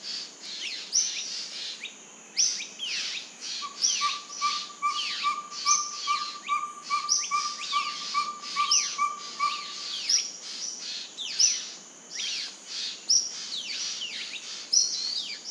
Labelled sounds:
Ferruginous Pygmy Owl (Glaucidium brasilianum)
- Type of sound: song